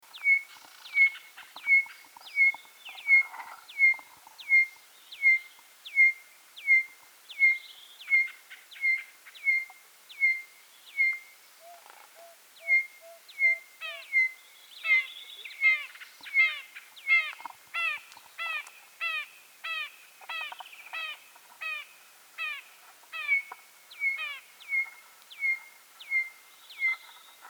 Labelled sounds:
Pririt Batis (Batis pririt)
- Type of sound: song
- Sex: male
- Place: R358 North of Pofadder, South Africa
- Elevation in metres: 700
- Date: 2019-10-26 06:01